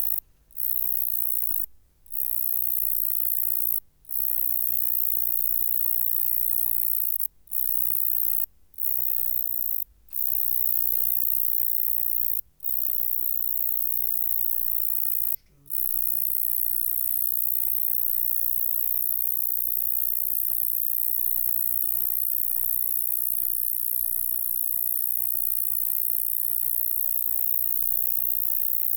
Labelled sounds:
Ambitious Meadow Bush-cricket (Roeseliana ambitiosa)
- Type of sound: calling song
- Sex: male
- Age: adult
- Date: 2004-08-05 15:30
- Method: studio recording
- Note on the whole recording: original filename: MERO0402.wav, original species name: Metrioptera roeselii ambitiosa, Übergang versartiger Gesang -> Dauergesang